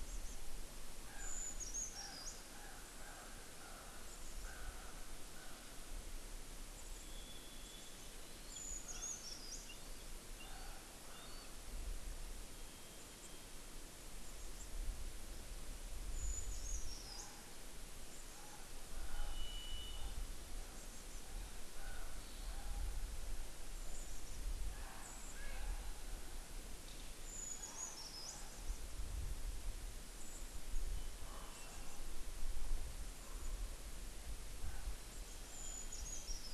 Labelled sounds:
Brown Creeper (Certhia americana)
- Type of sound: song